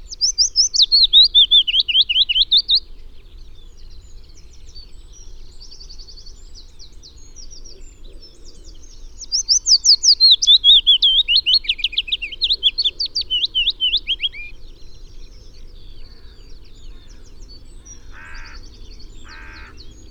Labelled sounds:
Willow Warbler (Phylloscopus trochilus)
- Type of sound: song